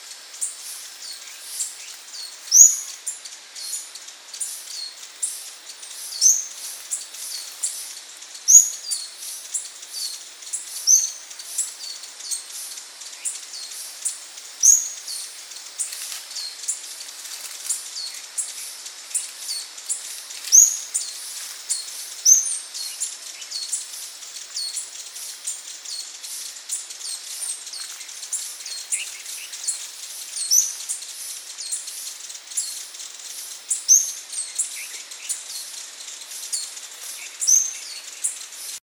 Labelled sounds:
Yellow-olive Flatbill (Tolmomyias sulphurescens)
- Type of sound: call